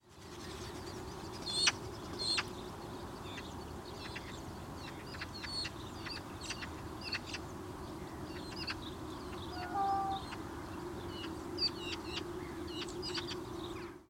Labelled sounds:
Eurasian Magpie (Pica pica)
- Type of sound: call, flight call
- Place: Villeneuve-lès-Maguelone, Hérault, Occitanie, France
- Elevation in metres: 0
- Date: 2020-06-11 08:00